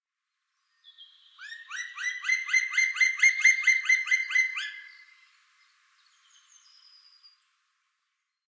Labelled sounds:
Black Woodpecker (Dryocopus martius)
- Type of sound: song
- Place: Oefter Wald, Essen, Nordrhein-Westfalen, Germany
- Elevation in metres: 90
- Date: 2017-04-02 17:00